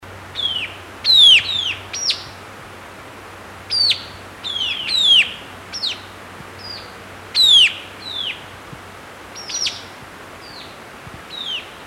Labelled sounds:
White-capped Tanager (Sericossypha albocristata)
- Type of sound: call
- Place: Zamora-Chinchipe: Reserva Tapichalaca, near Q. Cristopher Parson, Ecuador
- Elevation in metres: 2090
- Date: 2004-11-12 08:15